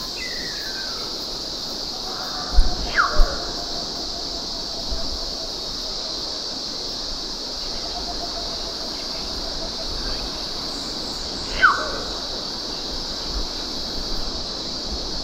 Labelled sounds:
Giant Coua (Coua gigas)
- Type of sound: song